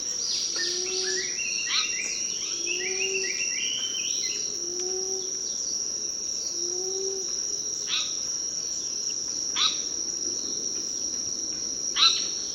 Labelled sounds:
Japanese Paradise Flycatcher (Terpsiphone atrocaudata)
- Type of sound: call, song
- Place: Orchid Island, Taiwan
- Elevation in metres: 60
- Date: 2020-04-21 07:00